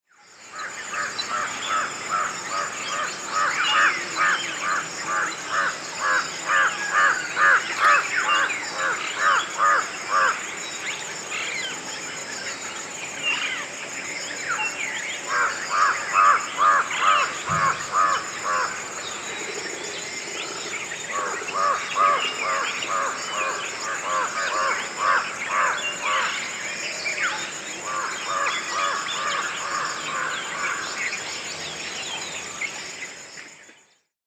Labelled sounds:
Indian Jungle Crow (Corvus culminatus)
- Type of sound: call
- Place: Bardiya National Park, Bardiya, Lumbini Province, Nepal
- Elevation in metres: 170
- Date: 2023-02-25 16:00